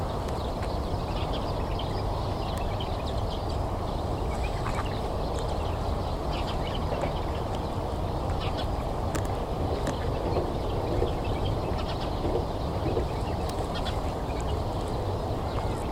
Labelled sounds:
Spanish Sparrow (Passer hispaniolensis)
- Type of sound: call
- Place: Wamm Farms, Dibba Al Fujairah, Fujairah, United Arab Emirates
- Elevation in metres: 20
- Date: 2014-01-09 11:00
- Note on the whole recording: Seems worth documenting some sounds of one of the more easterly populations